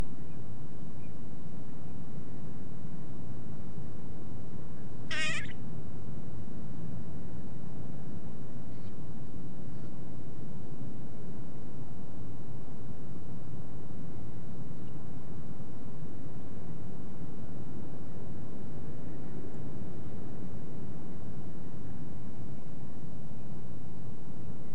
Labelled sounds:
Eurasian Teal (Anas crecca)
- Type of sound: call
- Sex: female
- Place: Tacumshane, Wexford, County Wexford, Ireland
- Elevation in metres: 0
- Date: 2022-03-19 07:30